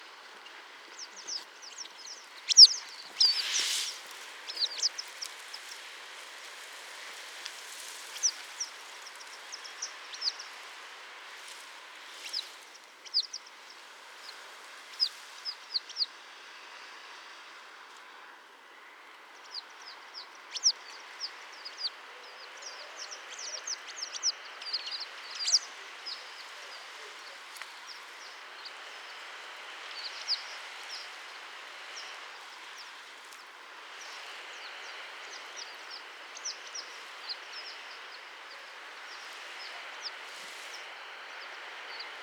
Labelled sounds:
Western Yellow Wagtail (Motacilla flava)
- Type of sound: flight call
- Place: Ersa, Haute-Corse, Corsica, France
- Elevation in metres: 0
- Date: 2019-04-14 07:00